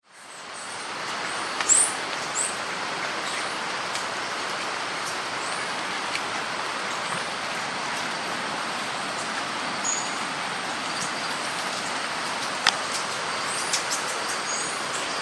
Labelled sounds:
Paradise Tanager (Tangara chilensis)
- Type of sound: call, song
- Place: Tundayme (Valle del Quimi), El Pangui, Zamora Chinchipe, Ecuador
- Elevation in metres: 1000
- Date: 2021-06-14 07:30